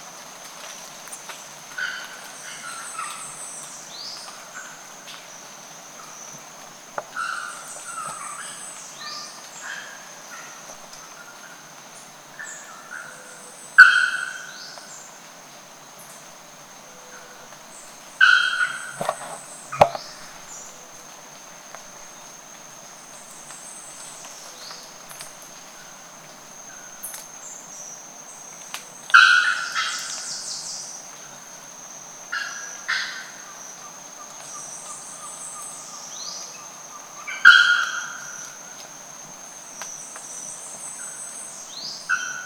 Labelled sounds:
Bare-throated Bellbird (Procnias nudicollis)
- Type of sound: song